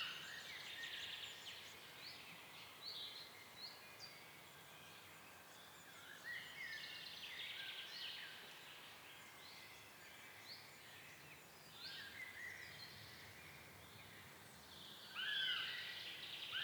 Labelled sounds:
Northern Goshawk (Accipiter gentilis)
- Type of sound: call